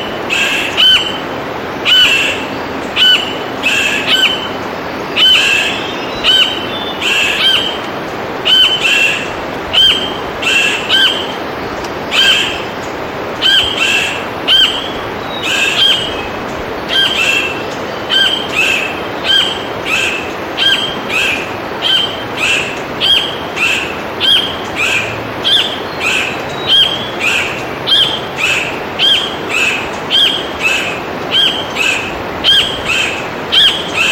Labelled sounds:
Greater Lophorina (Lophorina superba)
- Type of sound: song